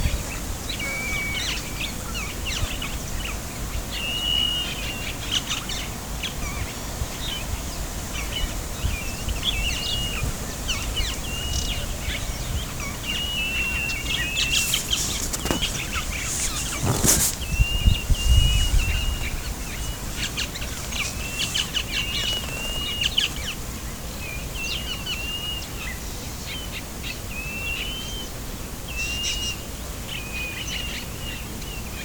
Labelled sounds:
Blue-naped Mousebird (Urocolius macrourus)
- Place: Mairi (near Maiduguri), Jere, Borno, Nigeria
- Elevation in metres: 320
- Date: 2021-11-28 12:00